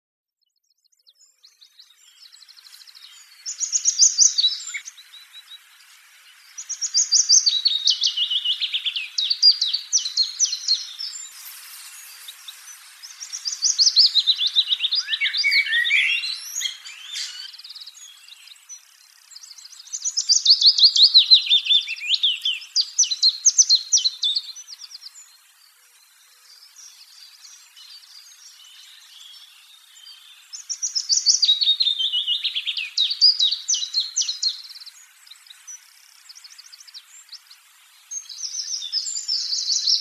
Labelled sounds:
Willow Warbler (Phylloscopus trochilus)
- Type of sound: song
- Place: Laarne, East Flanders, Flemish Region, Belgium
- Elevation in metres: 10
- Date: 2008-05-11 15:00
- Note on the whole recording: Willow Warbler with Ciffchaff song... Locatie: Kalkense Meersen, Langendonk landbouwsas